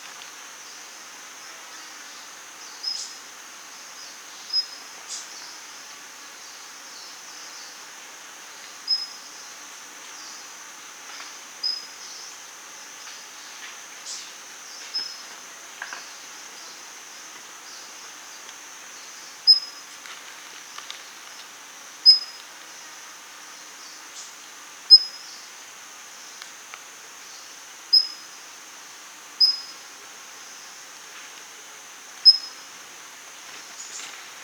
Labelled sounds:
Little Pied Flycatcher (Ficedula westermanni)